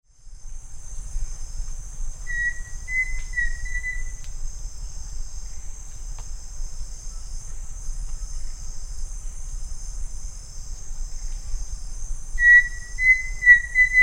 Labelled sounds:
Pavonine Cuckoo (Dromococcyx pavoninus)
- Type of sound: song
- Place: Amazon Manu Lodge, Madre de Dios, Peru
- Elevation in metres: 260
- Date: 2008-04-27 13:10